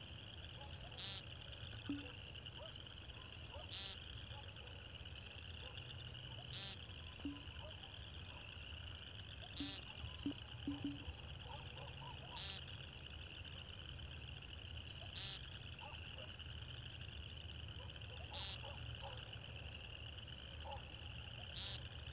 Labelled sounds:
American Woodcock (Scolopax minor)
- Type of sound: call